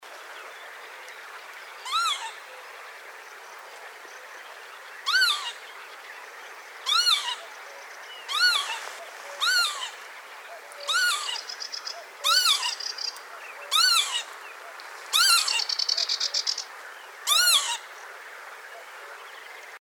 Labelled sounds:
Northern Lapwing (Vanellus vanellus)
- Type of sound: alarm call, flight call
- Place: Gmina Stepnica, Goleniów County, West Pomeranian Voivodeship, Poland
- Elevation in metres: 0
- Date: 2022-06-07 15:00